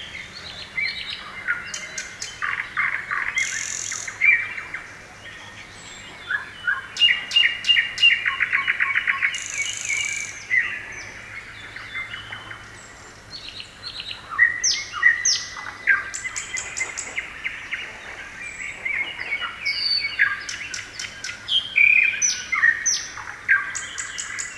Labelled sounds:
Thrush Nightingale (Luscinia luscinia)
- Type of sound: song